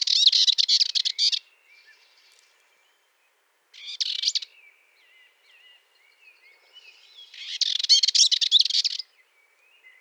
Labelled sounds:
Dartford Warbler (Curruca undata)
- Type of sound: song